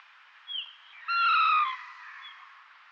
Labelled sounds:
White-shouldered Ibis (Pseudibis davisoni)
- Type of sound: call
- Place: Tmat Boey, Preah Vihear Province, Cambodia
- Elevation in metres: 70
- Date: 2015-03-05 17:30
- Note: calls from a flock of birds that were gathering before going to roost